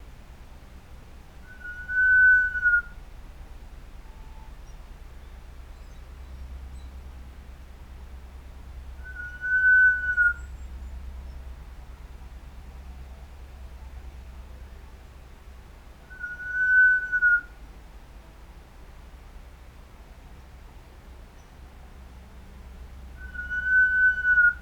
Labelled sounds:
Sunbittern (Eurypyga helias)
- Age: adult
- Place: Villavicencio, Meta, Colombia
- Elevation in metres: 420
- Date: 2020-03-14 15:16